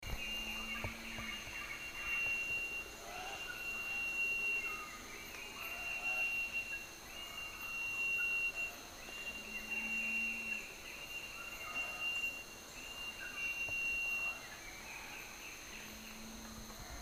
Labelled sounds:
Black-tailed Monarch (Symposiachrus verticalis)
- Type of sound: call
- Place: Tuve, behind Kimbe Bay, New Britain, Papua New Guinea
- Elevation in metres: 200
- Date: 2009-08-19 08:30